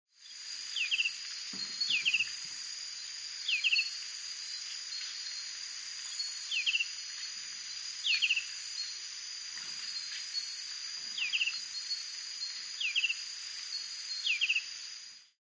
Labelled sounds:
Slender-footed Tyrannulet (Zimmerius gracilipes)
- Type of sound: song
- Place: Matraca trail, Inirida, Guainia, Colombia
- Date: 2021-11-21 05:15